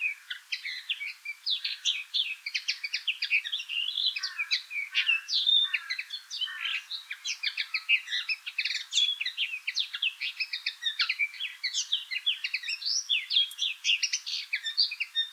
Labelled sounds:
Common Linnet (Linaria cannabina)
- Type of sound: song